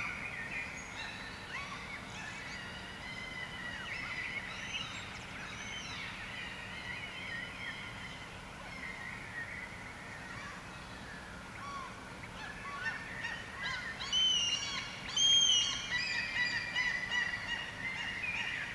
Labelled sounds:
Common Gull (Larus canus)